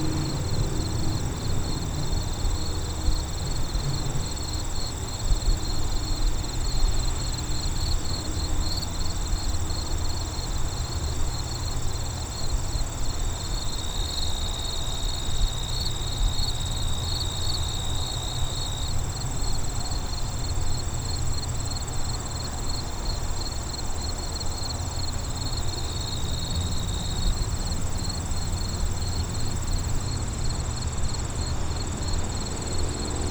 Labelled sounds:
Black-horned tree cricket (Oecanthus nigricornis)
- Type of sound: calling song